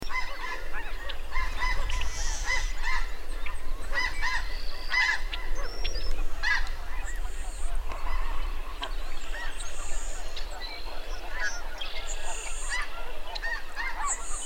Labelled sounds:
Snow Goose (Anser caerulescens)
- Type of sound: flight call
- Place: 3 km south of Fishing Lake, SK, Canada
- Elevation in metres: 3
- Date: 2013-05-19 07:26